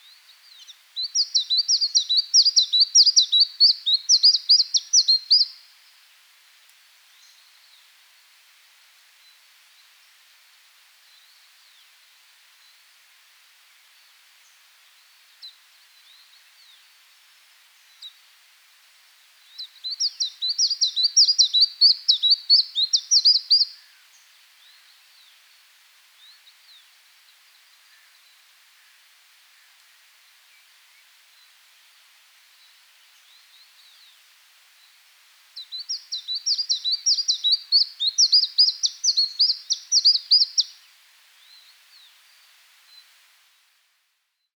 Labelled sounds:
Common Chiffchaff (Phylloscopus collybita)
- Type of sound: song